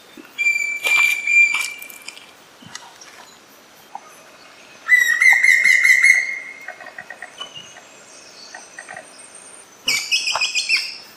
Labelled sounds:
Ringed Woodpecker (Celeus torquatus)
- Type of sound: song
- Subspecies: tinnunculus
- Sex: male
- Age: adult
- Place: Reserva Natural da Vale - Linhares, Espirito Santo, Brazil
- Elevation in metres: 70
- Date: 2019-10-18 7:06